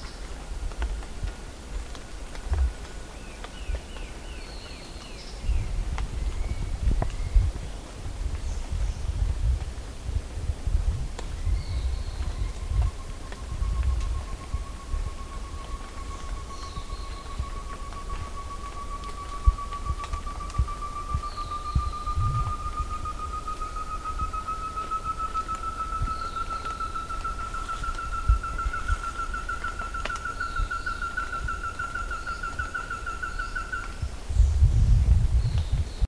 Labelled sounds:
Cryptic Antthrush (Chamaeza meruloides)
- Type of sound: song